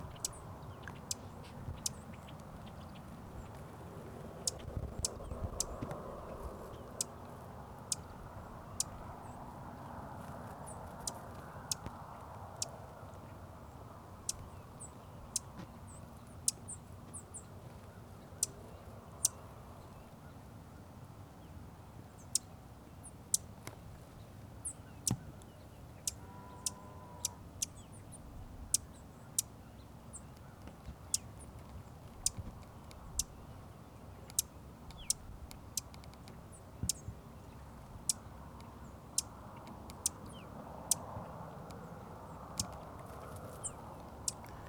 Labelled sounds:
LeConte's Sparrow (Ammospiza leconteii)
- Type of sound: call, flight call
- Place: 10 (near Robeline), Natchitoches Parish, Louisiana, United States
- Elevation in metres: 30
- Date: 2014-12-21 08:11
- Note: Different group from XC217442. More SASP than LESP at location, with only 2 LESP seen. Closest chipping bird is LESP. Note rattle of Lapland Longspur which flushed nearby at first of cut, then "peer" or "bew" calls scattered throughout tape as it circled back- with a good example of "bew" just after 34 secs with bird almost directly overhead